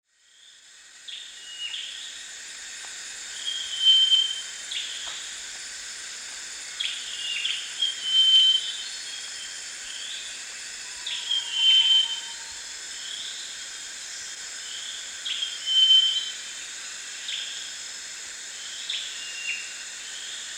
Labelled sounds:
Rufous-winged Philentoma (Philentoma pyrhoptera)
- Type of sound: song
- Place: Danum Valley, Sabah, Borneo, Malaysia
- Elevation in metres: 240